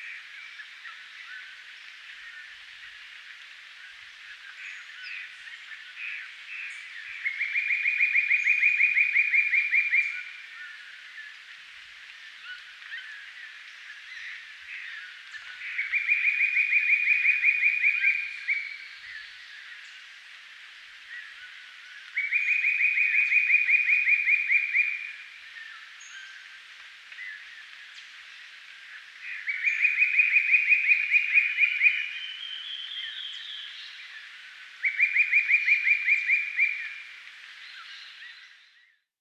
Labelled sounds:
White-eyed Attila (Attila bolivianus)
- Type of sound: call